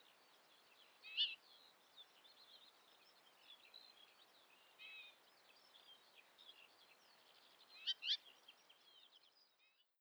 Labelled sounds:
Common Whitethroat (Curruca communis)